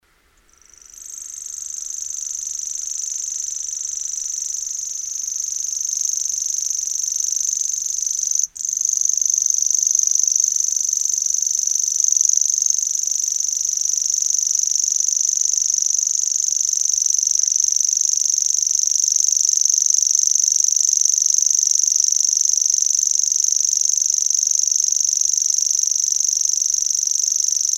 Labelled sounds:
Common Grasshopper Warbler (Locustella naevia)
- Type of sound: song night
- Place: Vistula Road, Stub City, Poland (Ulica Wiślana, Karczew nad Wisłą), Poland
- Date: 2012-06-21 22:40
- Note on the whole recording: Little unusually high pith, and mabe shortened delays and first sylables and over stressed second